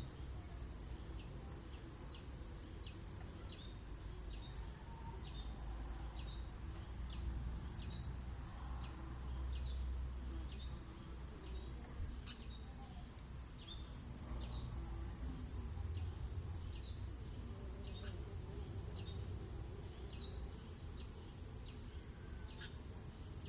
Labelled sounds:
Common Linnet (Linaria cannabina)
- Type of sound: call
- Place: Region Hannover (near Uetze), Niedersachsen, Germany
- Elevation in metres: 60
- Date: 2021-08-21 11:30
- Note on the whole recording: Tascam DR-05X – "DayMiG" recording - not modified